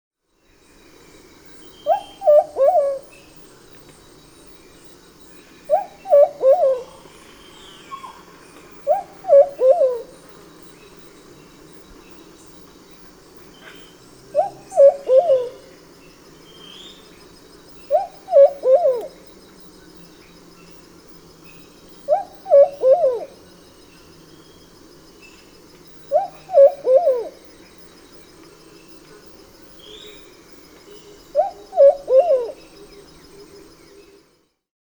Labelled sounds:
Plumbeous Pigeon (Patagioenas plumbea)
- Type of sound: song
- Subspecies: bogotensis
- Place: Wildsumaco, 5km NW Guagua Sumaco, Napo, Ecuador
- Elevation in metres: 1450
- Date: 2011-03-01 7:20
- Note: Same individual as previous recording